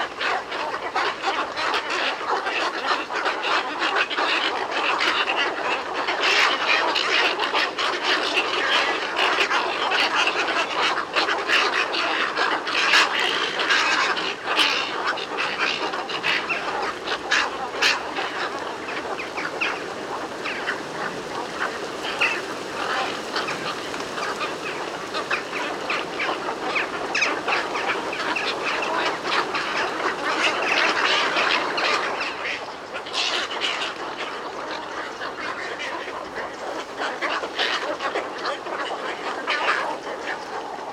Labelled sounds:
Western Cattle Egret (Bubulcus ibis)